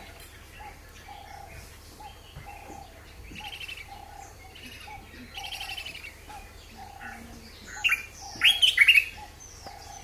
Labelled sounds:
Dark-capped Bulbul (Pycnonotus tricolor)
- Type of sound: song